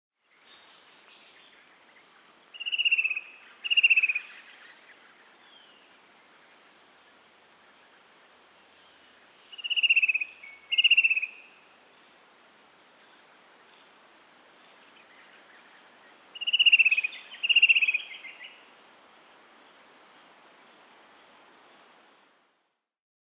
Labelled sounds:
Fan-tailed Cuckoo (Cacomantis flabelliformis)
- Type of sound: song
- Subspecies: flabelliformis
- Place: Goldie, Macedon Ranges Shire, Victoria, Australia
- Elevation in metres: 550
- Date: 2020-09-17 08:30